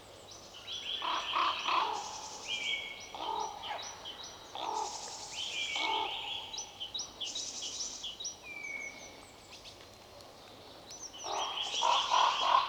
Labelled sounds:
Northern Raven (Corvus corax)